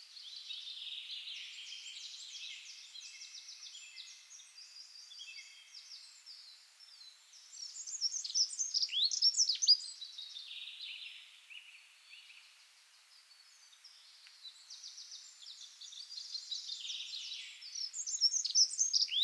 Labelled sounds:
Dunnock (Prunella modularis)
- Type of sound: song